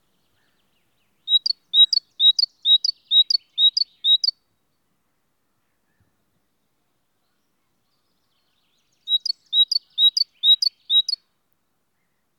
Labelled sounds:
Great Tit (Parus major)
- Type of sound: song
- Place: Rudö, Västerås, Sweden
- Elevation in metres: 10
- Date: 2015-05-03 09:42
- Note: Song from a bird in a tree in an open area